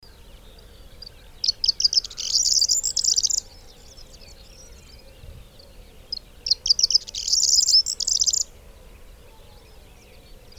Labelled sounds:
Corn Bunting (Emberiza calandra)
- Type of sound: song
- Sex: male
- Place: Ryedale District (near Helperthorpe), North Yorkshire, England, United Kingdom
- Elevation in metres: 90
- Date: 2012-03-26 05:35
- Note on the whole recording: Corn bunting song soundscape ... not filtered ... binaural recording with dummy head ... some background noise ... traffic and bird scarers